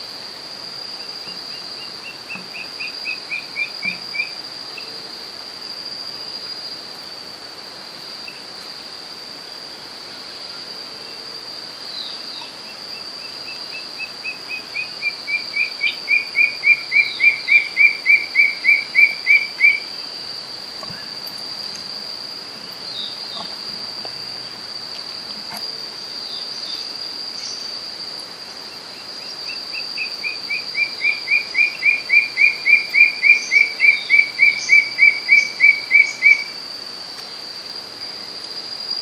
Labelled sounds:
Rusty-breasted Nunlet (Nonnula rubecula)
- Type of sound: song
- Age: adult
- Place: Nerópolis, Goiás-Fundação Paulo de Tarso, Brazil
- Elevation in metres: 850
- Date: 2020-06-05 8:53